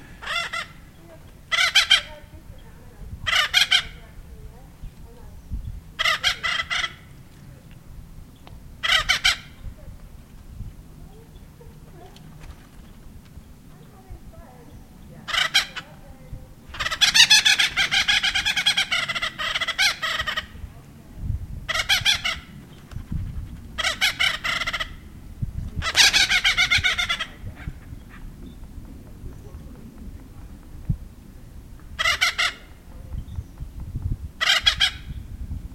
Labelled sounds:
Acorn Woodpecker (Melanerpes formicivorus)
- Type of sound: call